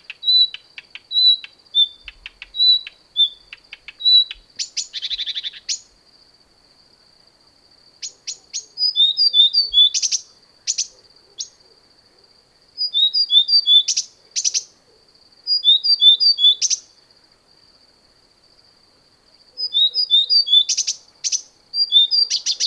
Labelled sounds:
Blyth's Reed Warbler (Acrocephalus dumetorum)
- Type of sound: song